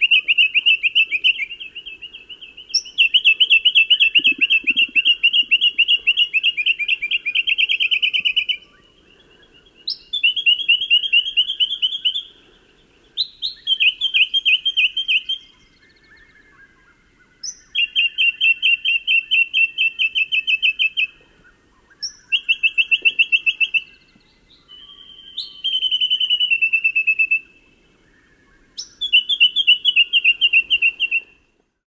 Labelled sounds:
Jacky Winter (Microeca fascinans)
- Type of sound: song